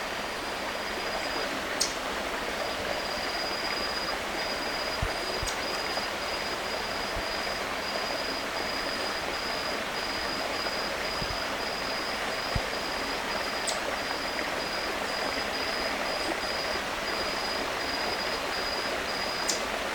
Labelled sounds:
Outcrop Sabrewing (Campylopterus calcirupicola)
- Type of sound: call